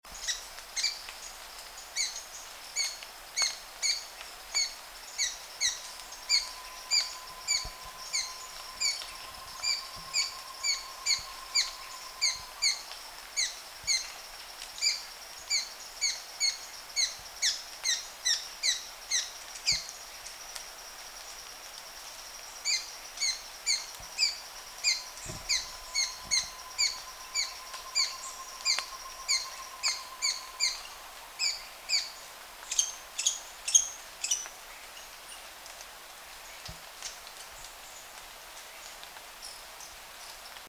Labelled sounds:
Oustalet's Tyrannulet (Phylloscartes oustaleti)
- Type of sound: song
- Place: Agrião, Parque Nacional da Serra do Itajaí, Presidente Nereu, Santa Catarina, Brazil
- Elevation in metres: 500
- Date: 2009-06-10